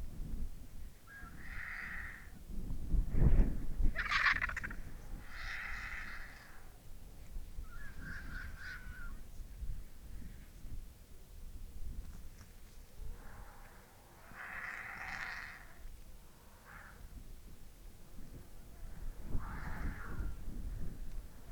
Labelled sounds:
Griffon Vulture (Gyps fulvus)
- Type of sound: call